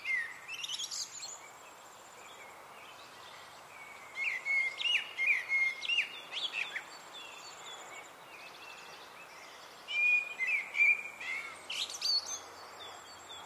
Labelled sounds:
Common Blackbird (Turdus merula)
- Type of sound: song